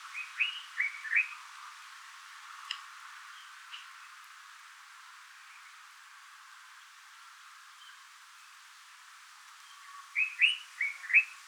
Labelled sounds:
Dark-capped Bulbul (Pycnonotus tricolor)
- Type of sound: song
- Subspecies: layardi
- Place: Research Flats on campus, University of Dar es salaam, Tanzania
- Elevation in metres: 100
- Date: 2018-10-27 14:33